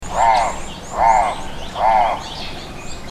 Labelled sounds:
Schalow's Turaco (Tauraco schalowi)
- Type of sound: call
- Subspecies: schalowi
- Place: Lilongwe, Central Region, Area 3, Malawi
- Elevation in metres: 1100
- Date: 2015-11-25 05:40